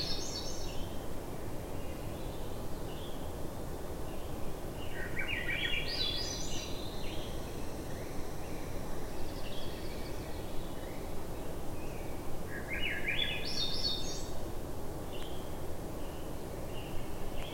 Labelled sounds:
Swainson's Thrush (Catharus ustulatus)
- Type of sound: song